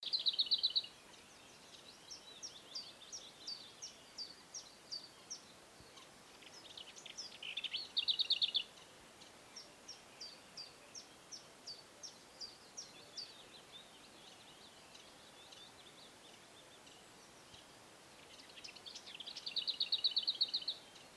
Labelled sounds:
Lesser Whitethroat (Curruca curruca)
- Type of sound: song
- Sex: male
- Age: adult
- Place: Belval-en-Argonne, Marne, Grand Est, France
- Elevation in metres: 160
- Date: 2020-05-24 10:00